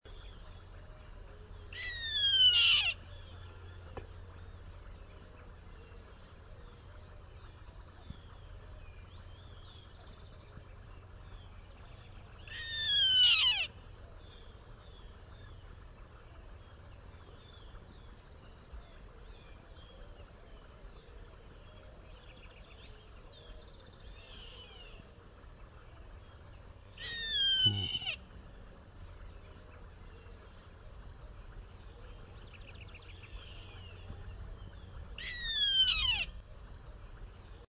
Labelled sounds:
Chimango Caracara (Milvago chimango)
- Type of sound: call
- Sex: female, male
- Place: Estancia La Candelaria, Lobos, Buenos Aires, Argentina
- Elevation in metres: 30
- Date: 1978-10-26 17:00
- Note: Calls from one nesting chimango of unknown sex